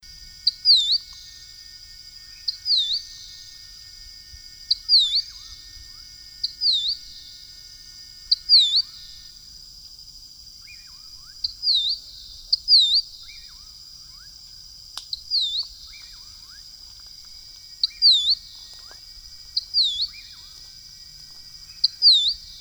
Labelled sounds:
Spot-tailed Nightjar (Hydropsalis maculicaudus)
- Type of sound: song
- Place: Estação Ecológica Estadual de Guaxindiba, São Francisco de Itabapoana, Rio de Janeiro, Brazil
- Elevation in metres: 40
- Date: 2016-11-12 19:23